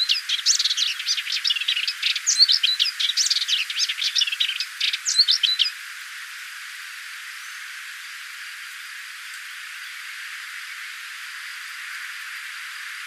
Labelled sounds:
Melodious Warbler (Hippolais polyglotta)
- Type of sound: song